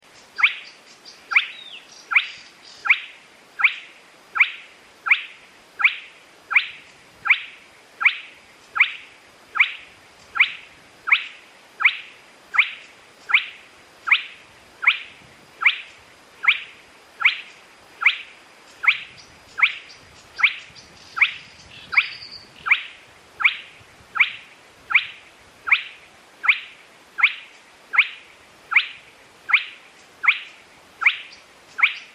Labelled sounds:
Spotted Crake (Porzana porzana)
- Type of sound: song
- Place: Aasetjoerni, Austrheim, Hordaland, Norway
- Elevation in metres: 20
- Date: 2011-05-18 01:00